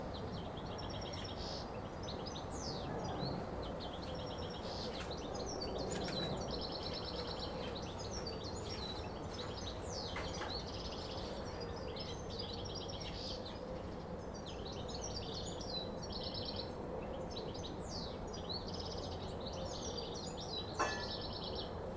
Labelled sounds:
European Goldfinch (Carduelis carduelis)
- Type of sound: song
- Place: Tarragonès (near Cambrils), Tarragona, Catalunya, Spain
- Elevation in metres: 30
- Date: 2020-07-06 07:00